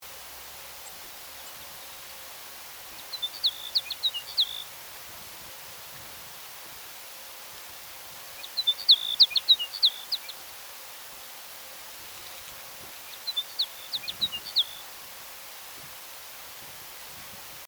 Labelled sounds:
Bell's Sparrow (Artemisiospiza belli)
- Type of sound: call, song
- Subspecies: canescens
- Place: Corn Creek Road, Clark County, Nevada, United States
- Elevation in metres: 900
- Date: 2018-05-01 09:30